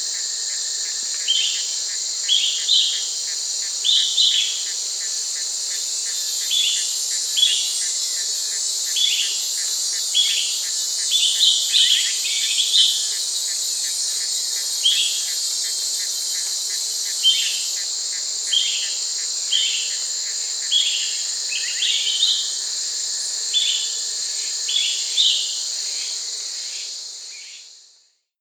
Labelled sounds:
Yellow-throated Flycatcher (Conopias parvus)